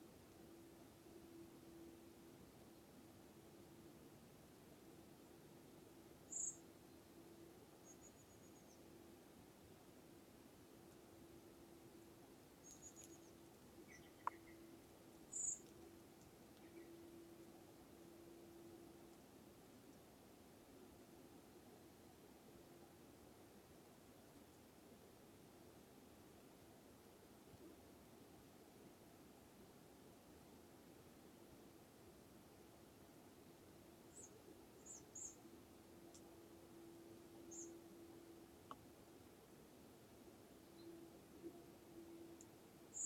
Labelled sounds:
Common Blackbird (Turdus merula)
- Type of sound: call